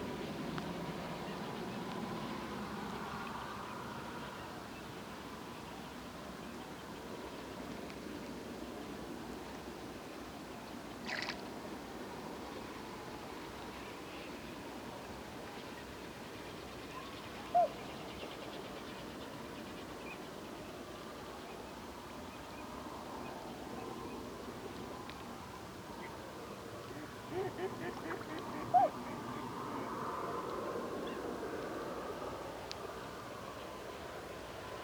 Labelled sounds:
Tundra Swan (Cygnus columbianus)
- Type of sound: nocturnal flight call